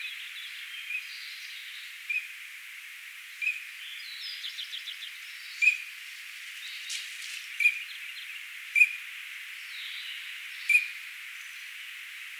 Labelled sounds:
Eurasian Teal (Anas crecca)
- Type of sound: call
- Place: Rechka Mishiha village at Baikal Ringing Station, Tankhoy, Irkutsk, Russian Federation
- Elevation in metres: 461
- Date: 2018-05-29 21:55